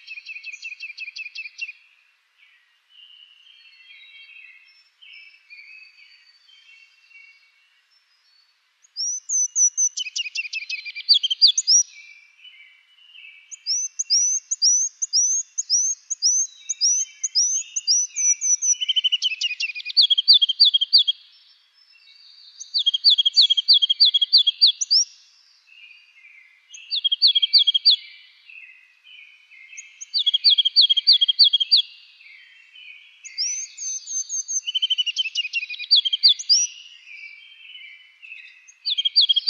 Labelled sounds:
Ruby-crowned Kinglet (Corthylio calendula)
- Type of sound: song